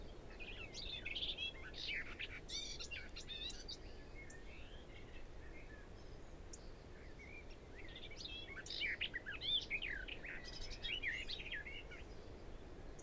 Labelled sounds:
Garden Warbler (Sylvia borin)
- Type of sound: song
- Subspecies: borin
- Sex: male
- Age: adult
- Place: Ryedale District (near West Lutton), North Yorkshire, England, United Kingdom
- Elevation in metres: 100
- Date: 2021-05-09 07:08
- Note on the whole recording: Garden warbler song ... dpa 4060s in parabolic to MixPre3 ... not edited ... background noise